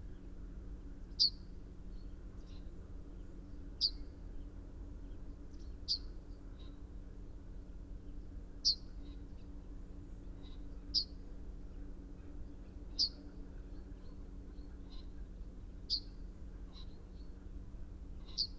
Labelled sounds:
Yellowhammer (Emberiza citrinella)
- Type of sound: call